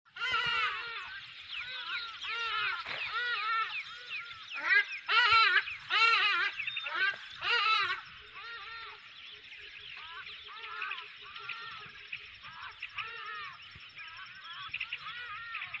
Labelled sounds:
Hadada Ibis (Bostrychia hagedash)
- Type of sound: flight call
- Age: adult
- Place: Mandegee farm, oloitoktok, Kenya
- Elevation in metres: 1500
- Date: 2020-12-08 9:07